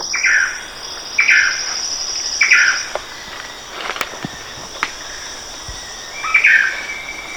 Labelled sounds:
Blue-backed Manakin (Chiroxiphia pareola)
- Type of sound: song
- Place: Sacha Lodge, Rio Napo, Orellana, Ecuador
- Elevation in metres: 250
- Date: 1998-03-04